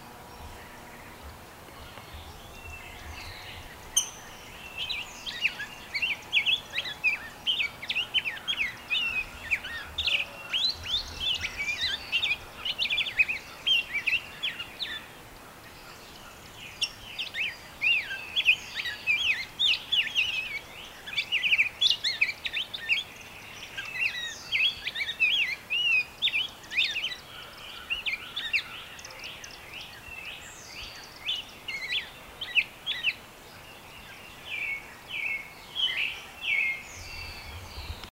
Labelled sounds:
Rose-breasted Grosbeak (Pheucticus ludovicianus)